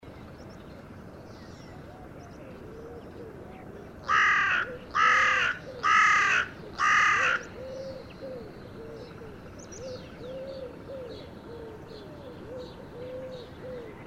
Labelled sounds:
Carrion Crow (Corvus corone)
- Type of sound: call
- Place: Timoneda d'Alfés, Lleida, Catalonia, Spain
- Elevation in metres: 190
- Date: 2019-01-19 9:45